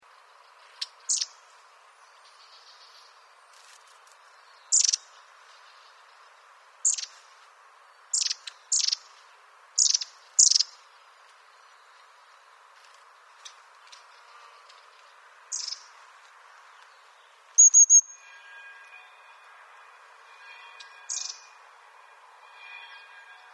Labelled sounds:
Long-tailed Tit (Aegithalos caudatus)
- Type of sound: call
- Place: Torrent La Salut, Collbató, Catalunya, Spain
- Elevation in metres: 320
- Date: 2014-03-22 09:48